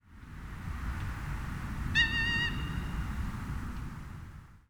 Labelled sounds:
Eurasian Coot (Fulica atra)
- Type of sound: nocturnal flight call
- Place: Arrondissement d'Orléans (near Chécy), Loiret, Centre-Val de Loire, France
- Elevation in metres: 110
- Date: 2024-01-28 20:00